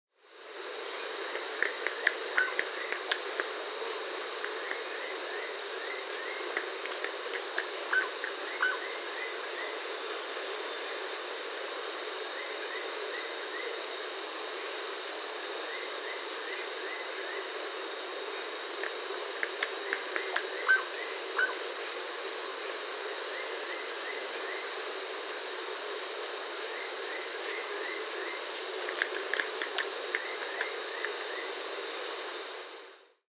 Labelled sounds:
Chestnut Wattle-eye (Platysteira castanea)
- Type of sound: call
- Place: Mad Man's crossing, Jimbe drainage, North-western province, Zambia
- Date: 2019-09-22 11:30
- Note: Display flight with wing noise and calls